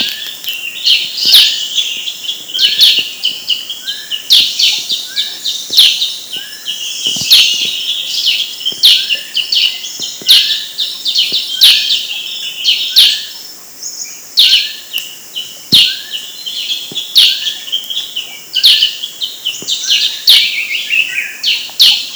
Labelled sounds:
Rufous-collared Kingfisher (Actenoides concretus)
- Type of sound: song